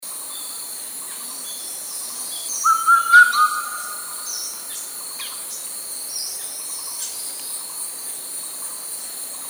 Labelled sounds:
Indian Cuckoo (Cuculus micropterus)
- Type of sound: song
- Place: Phường 4 (near Thành phố Đà Lạt), Thành phố Đà Lạt, Lâm Đồng, Vietnam
- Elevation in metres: 1400
- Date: 2018-03-31 07:30
- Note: In mixed forest at Suoi Tia, above southwestern edge of the lake